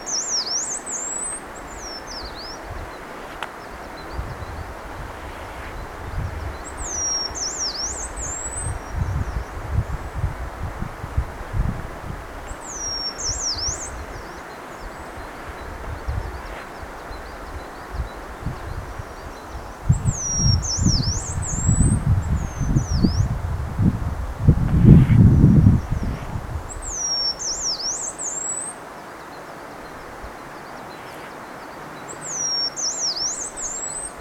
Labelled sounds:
Yellow-browed Warbler (Phylloscopus inornatus)
- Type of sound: duet